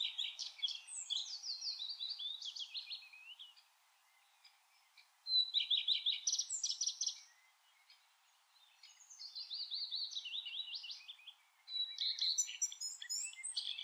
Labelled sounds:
Common Redstart (Phoenicurus phoenicurus)
- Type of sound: song